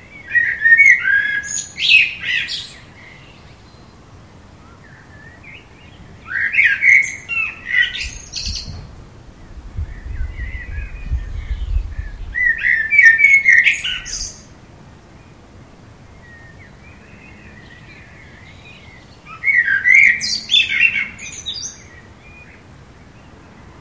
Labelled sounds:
Common Blackbird (Turdus merula)
- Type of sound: song